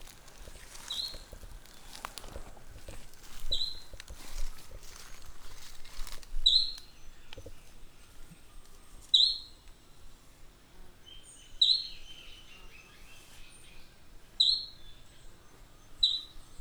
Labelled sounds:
Painted Manakin (Machaeropterus eckelberryi)
- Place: Calzada (near Moyobamba), Moyobamba Province, San Martin, Peru
- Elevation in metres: 900
- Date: 2021-12-14 06:30